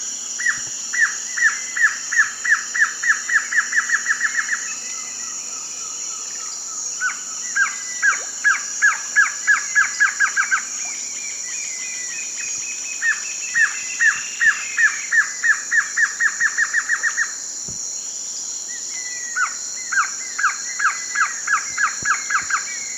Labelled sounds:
Glossy Antshrike (Sakesphorus luctuosus)
- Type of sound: song
- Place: Itacoatiara, Itacoatiara, Amazonas, Brazil
- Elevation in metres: 20
- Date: 2018-05-28 07:00